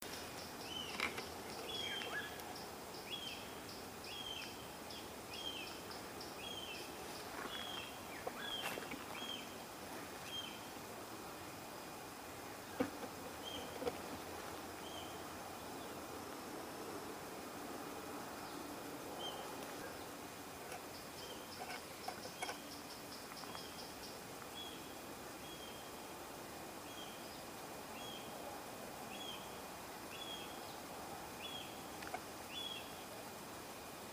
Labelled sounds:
Black-and-white Hawk-Eagle (Spizaetus melanoleucus)
- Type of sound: song
- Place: Trilha do tamanduá - Parque Estadual Altamiro de Moura Pacheco, Goianápolis - Goiás, Brazil
- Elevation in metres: 800
- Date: 2023-12-17 8:58